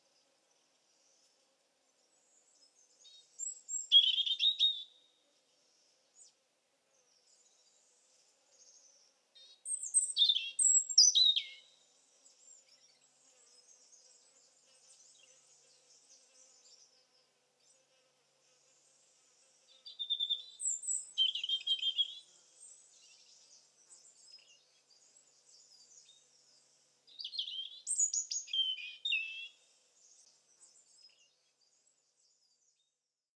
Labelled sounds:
European Robin (Erithacus rubecula)
- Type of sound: song